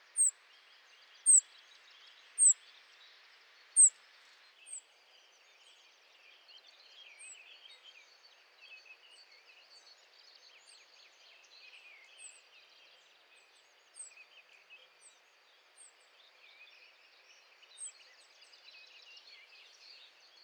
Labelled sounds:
Rock Bunting (Emberiza cia)
- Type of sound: call
- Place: Le Reposoir, Haute-Savoie, Auvergne-Rhône-Alpes, France
- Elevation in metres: 1400
- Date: 2020-06-15 07:30